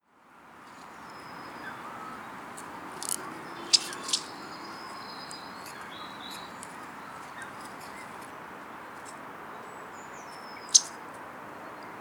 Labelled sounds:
Cetti's Warbler (Cettia cetti)
- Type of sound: call
- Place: Coombe Country park, Coventry, Warwickshire, England, United Kingdom
- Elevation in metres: 80
- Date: 2021-03-09 14:39